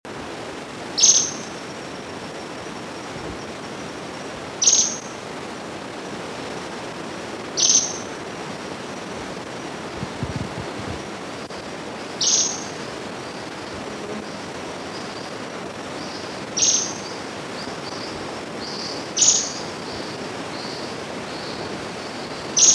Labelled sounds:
Ochre-breasted Foliage-gleaner (Anabacerthia lichtensteini)
- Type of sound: call
- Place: Parque Estadual Mata dos Godoy, Londrina, Parana, Brazil
- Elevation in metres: 635
- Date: 2008-06-30